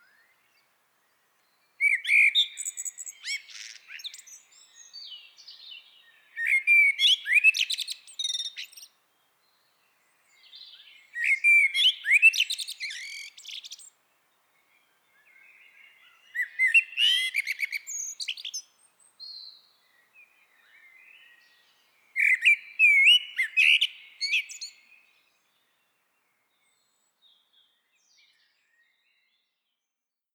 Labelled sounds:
Common Blackbird (Turdus merula)
- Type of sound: song